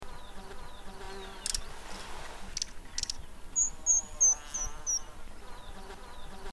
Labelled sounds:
Black Metaltail (Metallura phoebe)
- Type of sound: call
- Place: Nazca-Cuzco Highway, 17km east of Puquio, Ayacucho, Peru
- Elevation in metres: 3600
- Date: 2011-03-29 09:30
- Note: natural vocalization; two call types bird hovering, then flying away